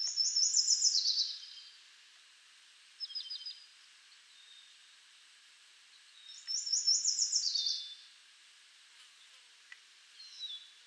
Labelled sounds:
American Yellow Warbler (Setophaga aestiva)
- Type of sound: song